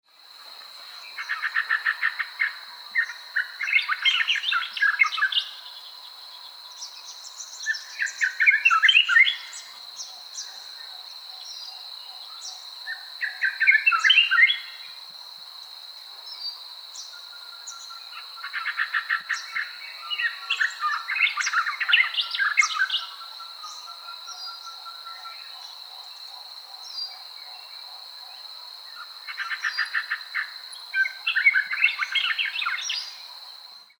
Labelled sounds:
Little Greenbul (Eurillas virens)
- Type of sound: call, song
- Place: Buhoma, Bwindi Impenetrable Forest, Uganda
- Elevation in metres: 1500
- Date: 2015-03-01 07:56
- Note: Same individual as in XC245969. Habitat: garden, secondary evergreen forest